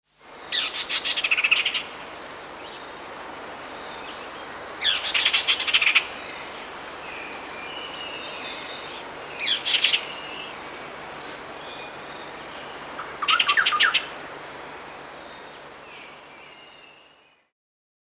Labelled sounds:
Bold-striped Tit-Babbler (Mixornis bornensis)
- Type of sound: call
- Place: Danum Valley, Sabah, Borneo, Malaysia
- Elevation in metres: 240